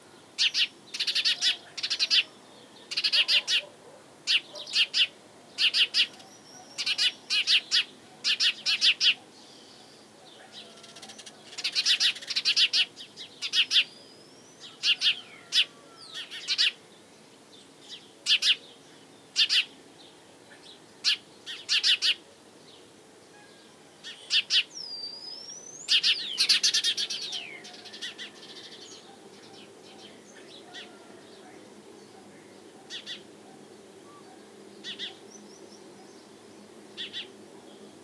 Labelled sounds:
House Sparrow (Passer domesticus)
- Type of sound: call
- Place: Tierra de Barros (near Hornachos), Badajoz, Extremadura, Spain
- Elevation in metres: 550
- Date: 2020-05-01 06:30
- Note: High-pass 500hz Normalized -6db Sound-trapped